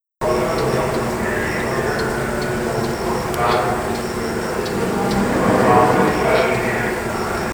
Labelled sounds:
Thick-billed Warbler (Arundinax aedon)
- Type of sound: call
- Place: Perunad, Pathanamthitta, Kerala, India
- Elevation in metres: 360
- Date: 2020-12-15 04:00